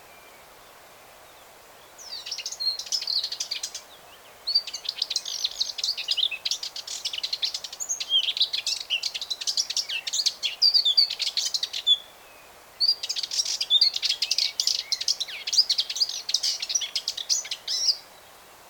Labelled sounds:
Subalpine Warbler (Sylvia cantillans)
- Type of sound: song